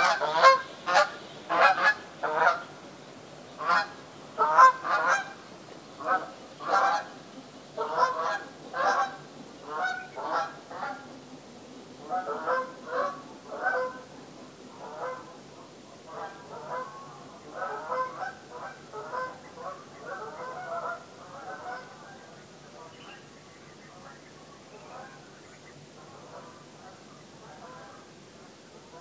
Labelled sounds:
Canada Goose (Branta canadensis)